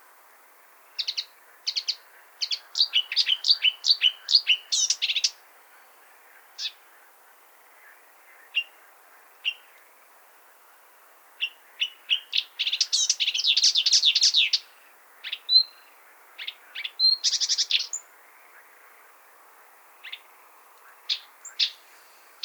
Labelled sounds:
Marsh Warbler (Acrocephalus palustris)